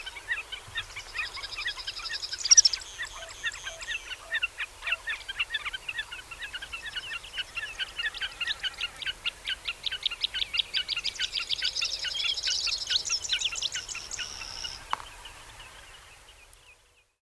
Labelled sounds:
Common Snipe (Gallinago gallinago)